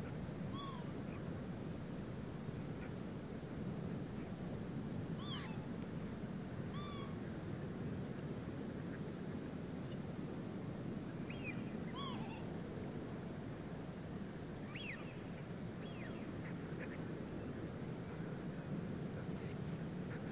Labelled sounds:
Redwing (Turdus iliacus)
- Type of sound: nocturnal flight call